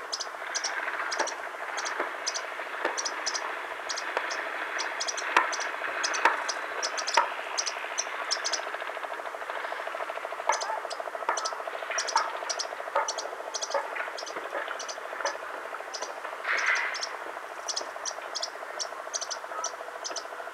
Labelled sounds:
Rufous-breasted Accentor (Prunella strophiata)